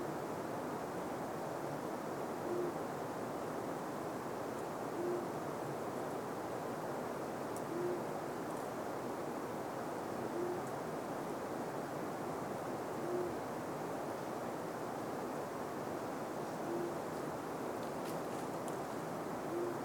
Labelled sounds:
Long-eared Owl (Asio otus)
- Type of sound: song